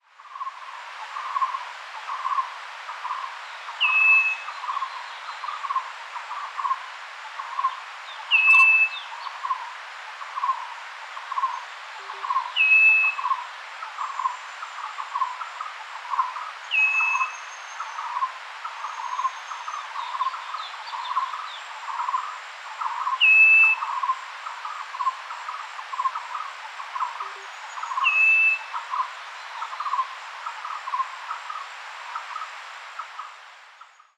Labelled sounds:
Black-browed Barbet (Psilopogon oorti)
- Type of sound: call
- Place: Genting Highlands, Bentong, Selangor, Malaysia
- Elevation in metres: 1700
- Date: 2018-07-28 10:30